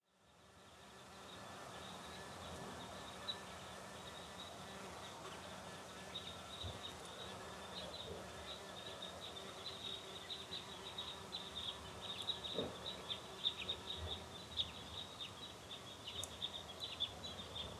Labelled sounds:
Parrot Crossbill (Loxia pytyopsittacus)
- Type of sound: flight call
- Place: Sönnerstgrundet, Umeå, Västerbottens län, Sweden
- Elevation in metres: 0
- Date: 2022-09-05 07:00